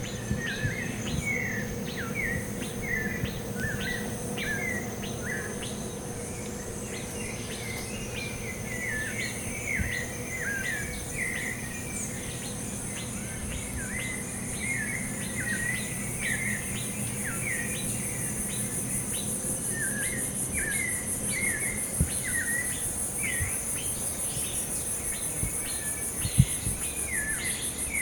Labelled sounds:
Black-fronted Piping Guan (Pipile jacutinga)
- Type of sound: alarm call
- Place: PP Urugua-i, Misiones, Argentina
- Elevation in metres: 320
- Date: 2018-11-29 17:30
- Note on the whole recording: Se escucha el repetitivo "bi bi". ID 90% Seguro